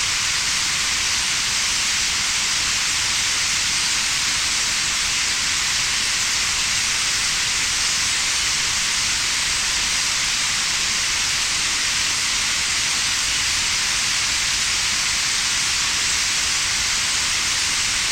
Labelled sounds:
Common Starling (Sturnus vulgaris)